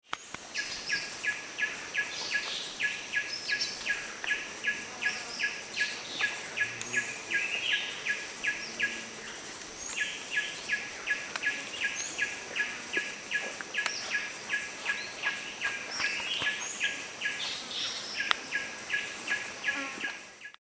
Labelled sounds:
Pin-striped Tit-Babbler (Mixornis gularis)
- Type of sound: call
- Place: Karimganj, Assam, India
- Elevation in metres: 90
- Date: 2018-11-09 08:00